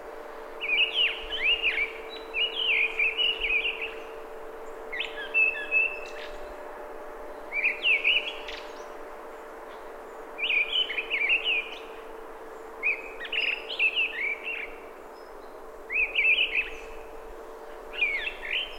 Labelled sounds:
Mistle Thrush (Turdus viscivorus)
- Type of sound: song